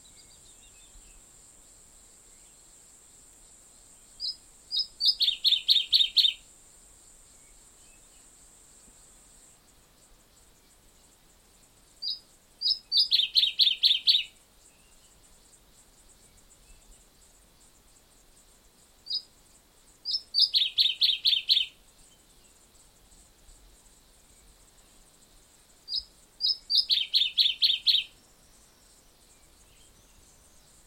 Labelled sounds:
Barratt's Warbler (Bradypterus barratti)